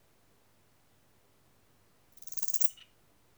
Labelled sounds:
Zapatero's Saddle Bush-cricket (Albarracinia zapaterii)
- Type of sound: calling song
- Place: (Extremadura - Badajoz); below Monasterio de Santa Maria de Tentudia, 2016-07-02 loc 2, Spain
- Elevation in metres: 1000
- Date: 2016-07-03